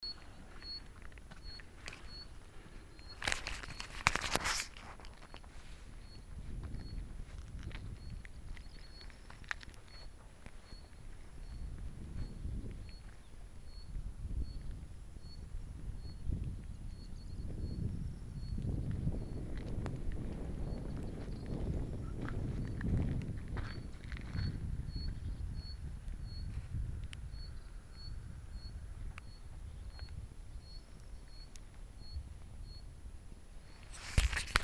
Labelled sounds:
Common Redstart (Phoenicurus phoenicurus)
- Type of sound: call
- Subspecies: samamisicus
- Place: Tbilisi, Didi digomi, Kvemo Kartli, Georgia
- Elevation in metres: 850
- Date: 2011-04-18 11:30